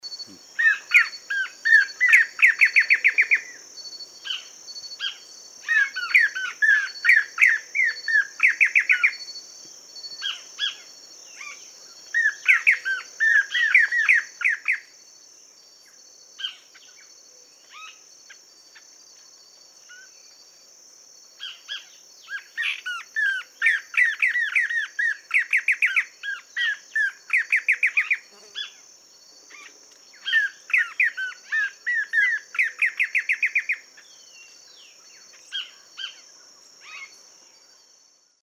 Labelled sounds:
Blackish Antbird (Cercomacroides nigrescens)
- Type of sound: female song, male and female songs
- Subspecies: approximans
- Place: Cristalino Jungle Lodge, MT, Brazil
- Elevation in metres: 250
- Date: 2003-12-02 05:26